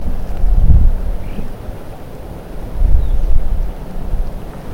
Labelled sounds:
Aztec Thrush (Ridgwayia pinicola)
- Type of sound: call
- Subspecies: pinicola
- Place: Yuvila Rd, near quarry, La Cumbre, Oaxaca, Mexico
- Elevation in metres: 2800
- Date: 2022-01-19 17:10